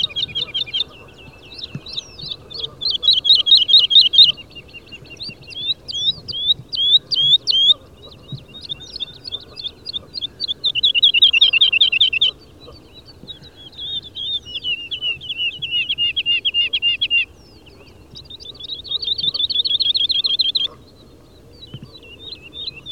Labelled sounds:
Woodlark (Lullula arborea)
- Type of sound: song